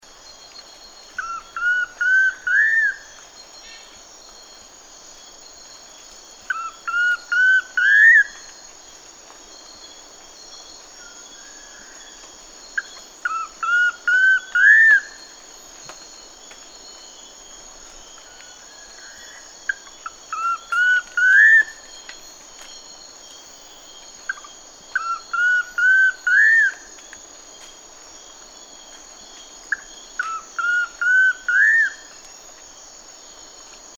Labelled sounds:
Choco Poorwill (Nyctiphrynus rosenbergi)
- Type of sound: song
- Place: Playa de Oro, Esmeraldas, Ecuador
- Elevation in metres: 250
- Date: 2012-02-23 06:00